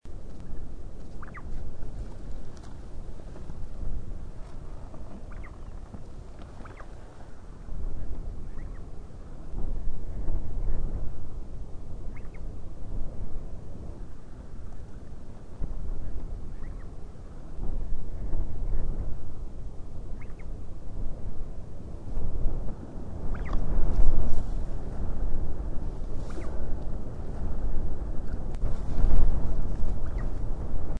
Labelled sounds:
Lichtenstein's Sandgrouse (Pterocles lichtensteinii)
- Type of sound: flight call
- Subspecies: targius
- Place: Tata, Souss Massa, Morocco
- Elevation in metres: 500
- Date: 2016-04-23 20:00
- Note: Compilation of multiple recordings of birds flying over. Total number of Sandgrouses is 11